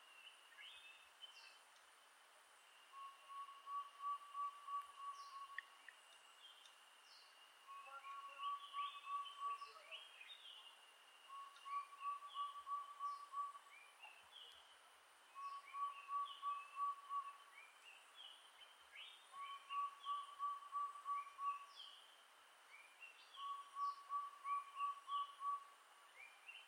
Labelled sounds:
White-spotted Flufftail (Sarothrura pulchra)
- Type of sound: song